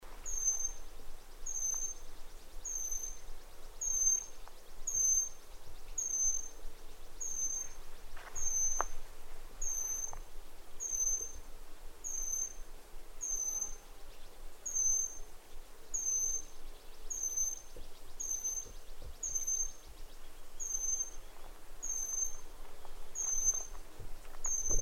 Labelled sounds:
White-crowned Forktail (Enicurus leschenaulti)
- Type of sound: song
- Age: adult
- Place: Anjiagou Village, Taiyuan, Shanxi, China
- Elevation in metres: 1500
- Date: 2022-06-12 16:30